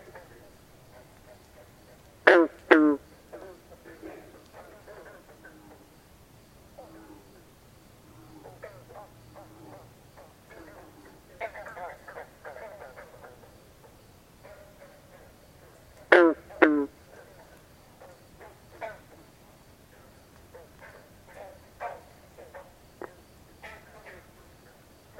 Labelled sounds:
Bronze Frog (Aquarana clamitans)
- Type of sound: advertisement call